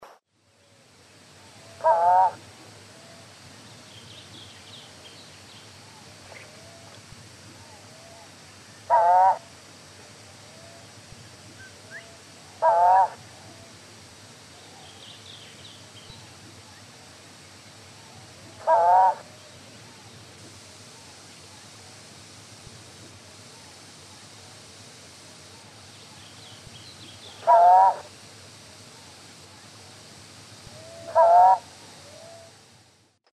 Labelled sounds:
Turquoise-browed Motmot (Eumomota superciliosa)
- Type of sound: call
- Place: Managua, Nicaragua
- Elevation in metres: 200
- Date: 2005-10-15 17:00
- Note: National bird. Check out other recs for sp